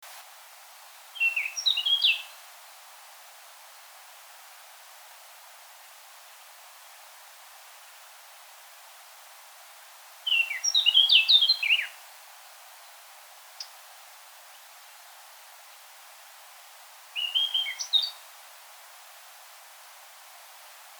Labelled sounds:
Eurasian Blackcap (Sylvia atricapilla)
- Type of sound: alarm call, song
- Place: Siebentischwald, Augsburg, Bavarian Swabia, Bavaria -weLAGERÄ-kl.tan2, Germany
- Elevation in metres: 500
- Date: 2016-05-09 15:30